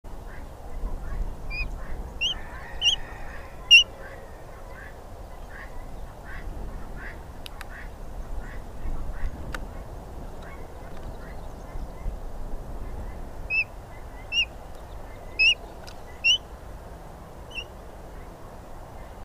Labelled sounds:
Black-winged Kite (Elanus caeruleus)
- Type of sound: call, flight call
- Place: espartinas, sevilla, andalucía, Spain
- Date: 2017-01-13